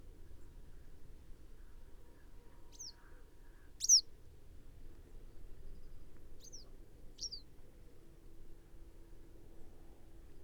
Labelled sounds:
Western Yellow Wagtail (Motacilla flava)
- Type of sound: call, flight call
- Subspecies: flavissima
- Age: adult
- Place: Ryedale District (near West Lutton), North Yorkshire, England, United Kingdom
- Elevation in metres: 110
- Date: 2020-07-25 06:50